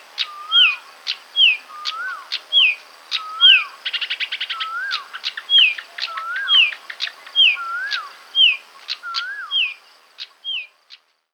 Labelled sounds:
Pied Bush Chat (Saxicola caprata)
- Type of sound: call